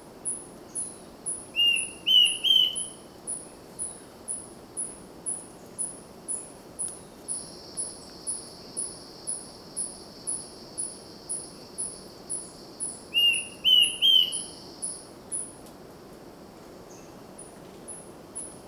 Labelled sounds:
Cundinamarca Antpitta (Grallaria kaestneri)
- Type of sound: song